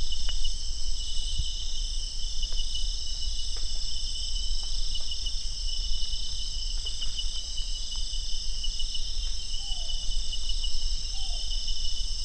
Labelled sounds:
Sjöstedt's Barred Owlet (Glaucidium sjostedti)